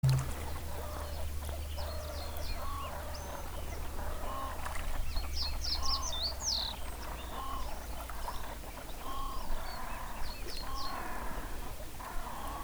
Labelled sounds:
Common Reed Bunting (Emberiza schoeniclus)
- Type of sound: song
- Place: Abzelilovskiy rayon, Respublika Bashkortostan, Russian Federation
- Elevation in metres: 400
- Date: 2016-05-06 07:00